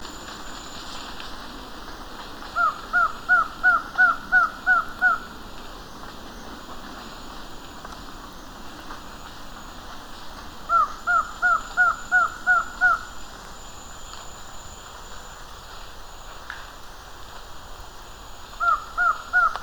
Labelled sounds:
White-shouldered Antshrike (Thamnophilus aethiops)
- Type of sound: song
- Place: Tabajos tracks, Sao Gabriel da Cachoeira, Amazonas, Brazil
- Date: 2006-07-20 09:00
- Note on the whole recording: ID certainty 100%. (Archiv. tape 392 side B track 13 seq. B)